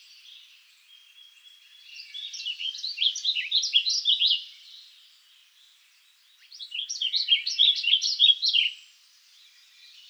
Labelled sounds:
Warbling Vireo (Vireo gilvus)
- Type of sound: song